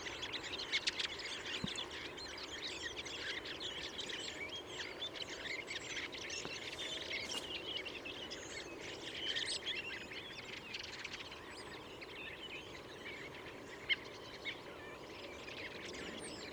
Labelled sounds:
Redwing (Turdus iliacus)